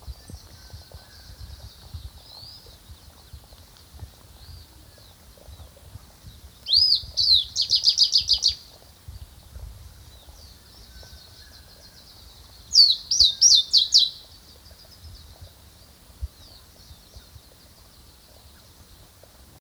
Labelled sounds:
Yellow-breasted Brushfinch (Atlapetes latinuchus)
- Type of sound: song